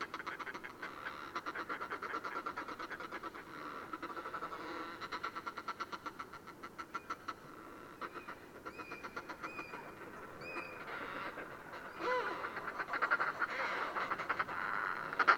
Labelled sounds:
Northern Fulmar (Fulmarus glacialis)
- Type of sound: Call